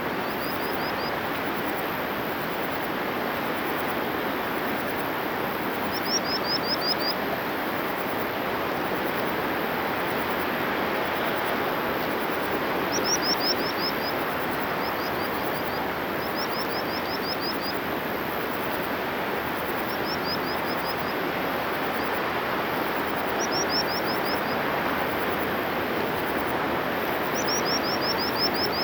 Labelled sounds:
Common Sandpiper (Actitis hypoleucos)